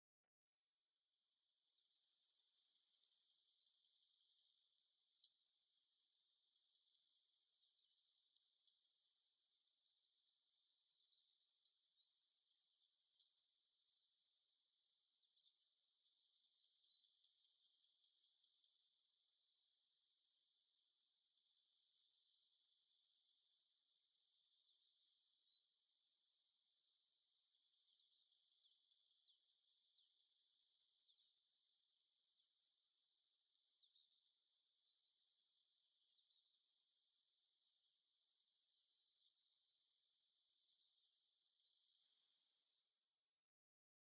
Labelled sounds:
Nepal Cupwing (Pnoepyga immaculata)
- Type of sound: song
- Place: Sigli, Dehradun, Uttarakhand, India
- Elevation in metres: 900
- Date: 2017-10-24 16:30
- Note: Second recording of same individual singing. Construction noises (jackhammer, JCB engine) have been filtered out of recording. Hiss removed. Bird was amongst mixed Lantana camara and Ipomea hederifolia dominant bushes on a scrubby hillside, close to the ground and about 3m from recorder. Weather was cool (~20 deg.C) and clear